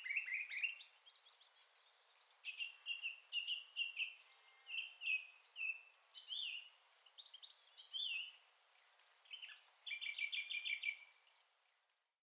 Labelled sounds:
Song Thrush (Turdus philomelos)
- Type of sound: song